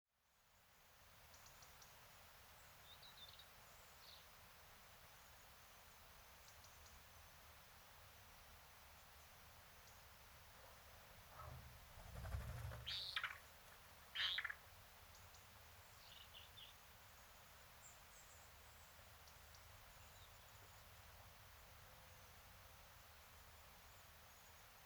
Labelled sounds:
White-rumped Swift (Apus caffer)
- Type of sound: begging call, call
- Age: adult, juvenile
- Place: Córdoba (near Santa María de Trassierra), Córdoba, Andalucía, Spain
- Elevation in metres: 360
- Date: 2021-10-06
- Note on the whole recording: pareja de vencejo cafre que duerme en el nido con sus pollos. primero entra uno de los progenitores y al llegar el segundo alguno emite llamadas de saludo. El hábitat consiste en el drenaje de agua de una carretera que circula por una zona escarpada cubierta de bosque mediterráneo con matorral. Una golondrina dáurica construyó su nido allí el cual fue usurpado por los vencejos